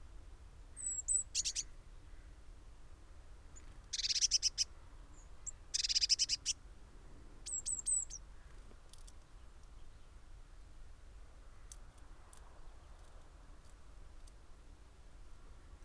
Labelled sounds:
Eurasian Blue Tit (Cyanistes caeruleus)
- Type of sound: call